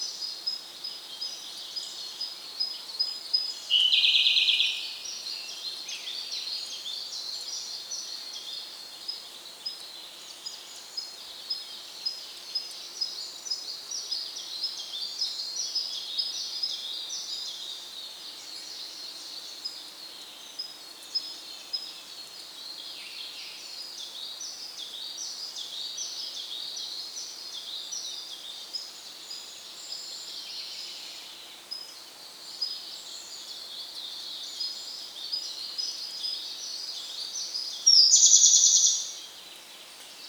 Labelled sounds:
Common Chiffchaff (Phylloscopus collybita)
- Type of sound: song